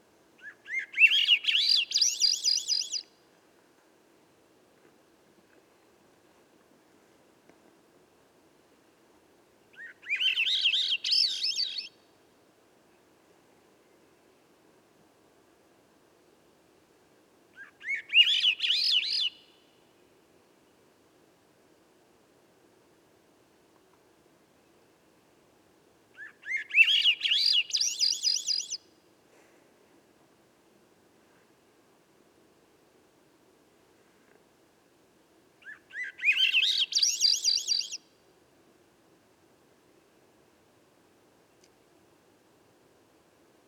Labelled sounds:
Swainson's Thrush (Catharus ustulatus)
- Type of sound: song